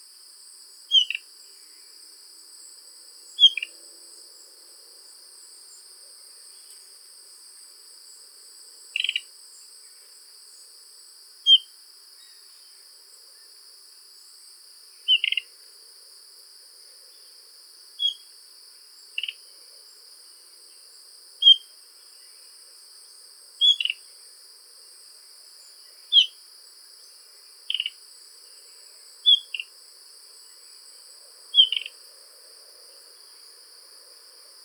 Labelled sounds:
Yellow-rumped Flycatcher (Ficedula zanthopygia)
- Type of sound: call